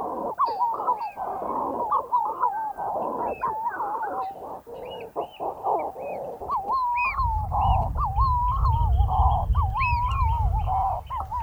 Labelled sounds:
Manx Shearwater (Puffinus puffinus)
- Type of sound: Nest burrow calls